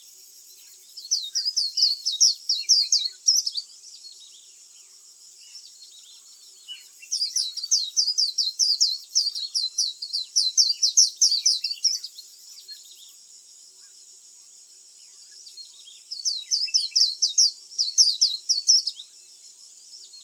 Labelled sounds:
Swinhoe's White-eye (Zosterops simplex)
- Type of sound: song